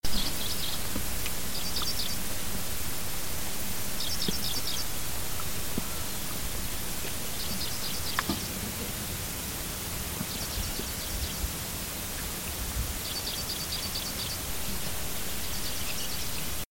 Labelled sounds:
African Pipit (Anthus cinnamomeus)
- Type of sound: flight call
- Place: Adelaide, Amatole, Eastern Cape, South Africa
- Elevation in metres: 500
- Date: 2015-06-06 09:30